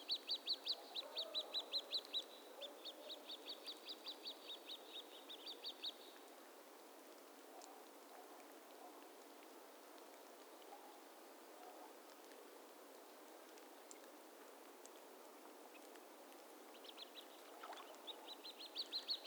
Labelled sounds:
Little Grebe (Tachybaptus ruficollis)